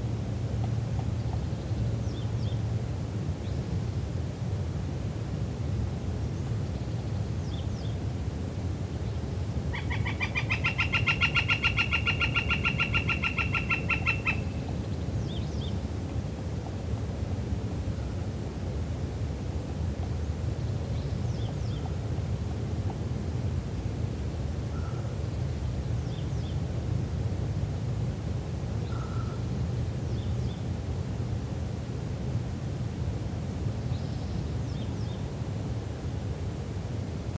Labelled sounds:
Northern Flicker (Colaptes auratus)
- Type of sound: call